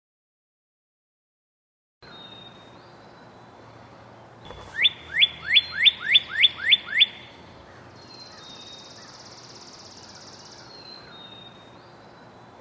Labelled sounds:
Northern Cardinal (Cardinalis cardinalis)
- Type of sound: song
- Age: adult
- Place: Jamestown, Chautauqua County, New York, United States
- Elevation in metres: 460
- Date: 2021-05-07 06:00
- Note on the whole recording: No Filtering or Normalizing. Background Species: Chipping Sparrow, Black-capped Chickadee, American Crow